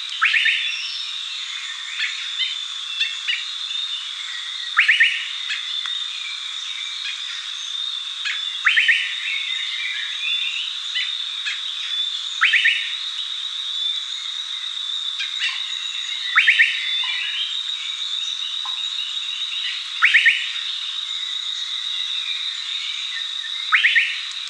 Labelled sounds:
Fülleborn's Boubou (Laniarius fuelleborni)
- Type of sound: call